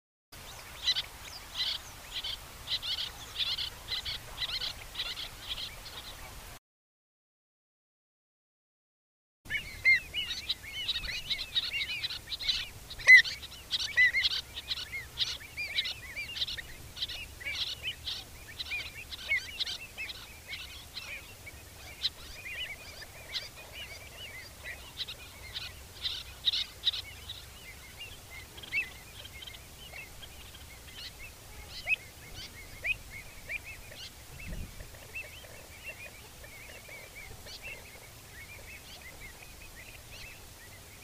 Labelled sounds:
Little Tern (Sternula albifrons)